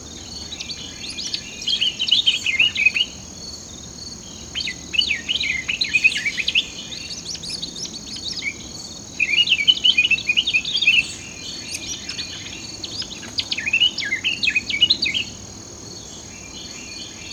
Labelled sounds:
Carolina Wren (Thryothorus ludovicianus)
- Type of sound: song
- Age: juvenile
- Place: Middletown, Monmouth County, New Jersey, United States
- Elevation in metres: 30
- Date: 2016-08-06 05:45
- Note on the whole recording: Two days later, two young males (tails not fully grown): song attempts, separated and overlapping, in brush pile next to the house